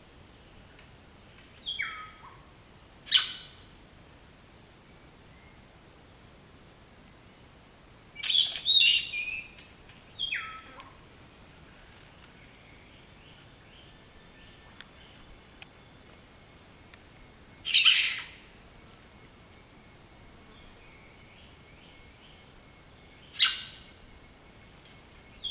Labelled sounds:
Tooth-billed Bowerbird (Scenopoeetes dentirostris)
- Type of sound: song